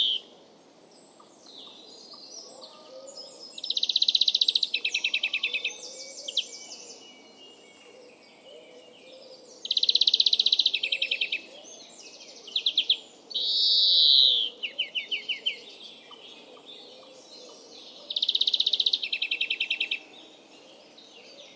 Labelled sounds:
European Greenfinch (Chloris chloris)
- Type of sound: song